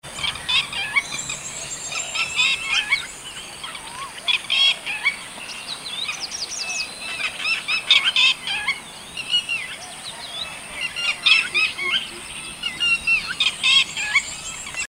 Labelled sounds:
Red-wattled Lapwing (Vanellus indicus)
- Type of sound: call
- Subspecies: atronuchalis
- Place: Kaeng Krachan National Park Head Quarters, Phetchaburi, Thailand
- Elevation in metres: 100
- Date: 2012-01-27
- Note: different style of call, birds didn't seem agitated or alarmed though. Just milling about as these plovers often do